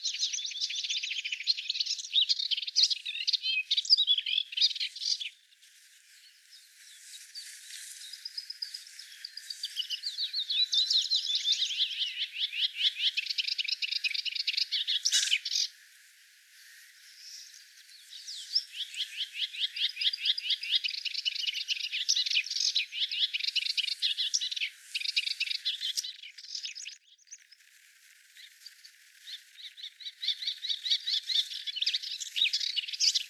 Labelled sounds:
Melodious Warbler (Hippolais polyglotta)
- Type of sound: song
- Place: Doorn, Utrecht Hill Ridge, Utrecht, Netherlands
- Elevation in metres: 40
- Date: 2014-06-14 13:44